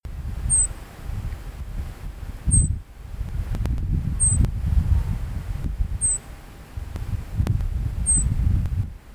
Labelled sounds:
Short-tailed Grasswren (Amytornis merrotsyi)
- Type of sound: call
- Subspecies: pedleri
- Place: Mt Scott, Mount Ive Staion, South Australia, Australia
- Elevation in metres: 300
- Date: 2017-10-01 07:30